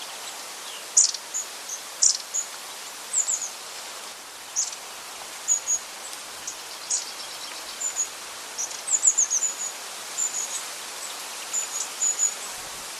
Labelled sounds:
Long-tailed Tit (Aegithalos caudatus)
- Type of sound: call
- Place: Tréméven, Côtes-d'Armor, Bretagne, France
- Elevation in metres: 60
- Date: 2020-06-26 15:00
- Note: A group of a few long-tailed tits